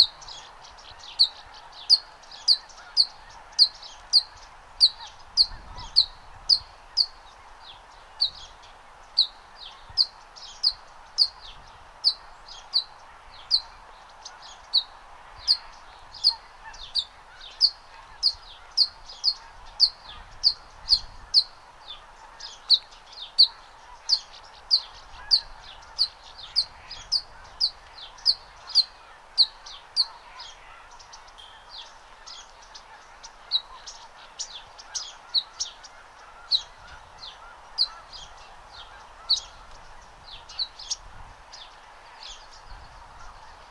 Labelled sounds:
Abert's Towhee (Melozone aberti)
- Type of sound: call